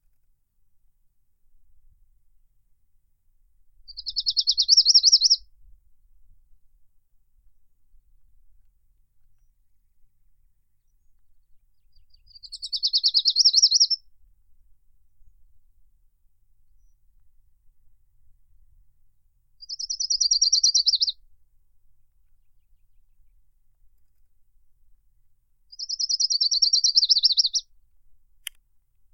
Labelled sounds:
Lucy's Warbler (Leiothlypis luciae)
- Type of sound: song